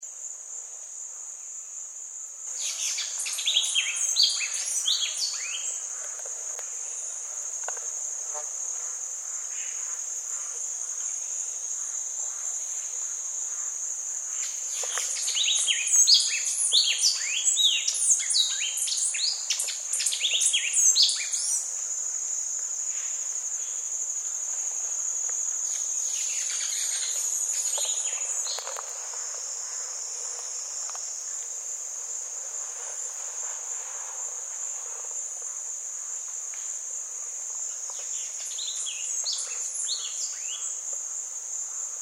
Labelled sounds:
Grey-headed Tanager (Eucometis penicillata)
- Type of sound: song
- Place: Sacha Lodge, Sucumbios, Ecuador
- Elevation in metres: 250
- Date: 2010-01-18 17:00